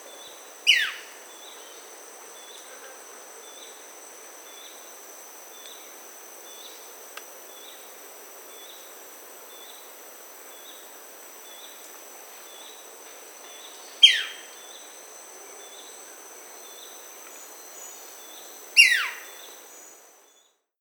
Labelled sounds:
Cocoa Woodcreeper (Xiphorhynchus susurrans)
- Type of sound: call
- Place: Pipeline Road, Soberania NP, Panama
- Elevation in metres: 70
- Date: 2019-01-30 10:30
- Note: Most likely this species, bird not seen while calling, but i glimpsed a woodcreeper flying off, in the direction those calls came from